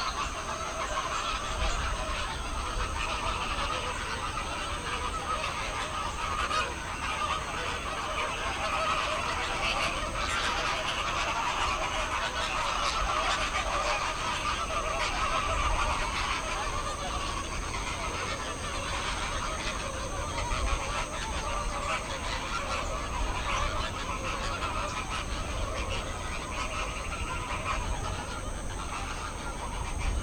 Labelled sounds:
American Flamingo (Phoenicopterus ruber)
- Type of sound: flight call